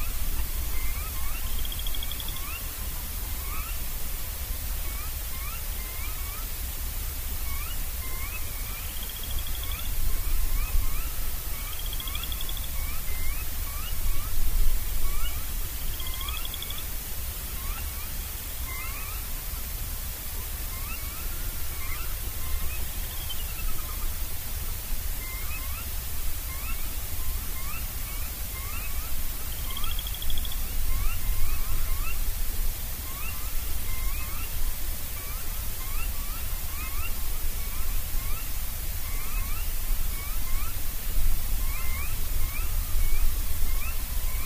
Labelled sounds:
Sora (Porzana carolina)